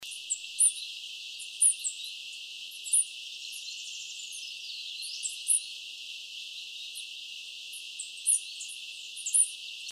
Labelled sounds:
Saffron-crowned Tanager (Tangara xanthocephala)
- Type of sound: call
- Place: Aguas Calientes, Cuzco, Peru
- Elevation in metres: 2000
- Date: 2011-11-17 10:00